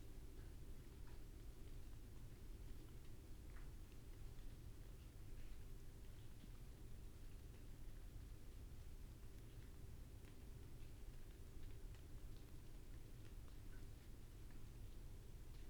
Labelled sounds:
Tawny Owl (Strix aluco)
- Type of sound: call